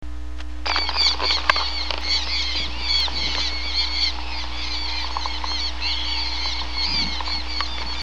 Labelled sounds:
Jandaya Parakeet (Aratinga jandaya)
- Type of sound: flight call
- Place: Praia do Gamela, Sirinhaém, Pernambuco, Brazil
- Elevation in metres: 0
- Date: 2006-06-25 08:03
- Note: A flock with thirty birds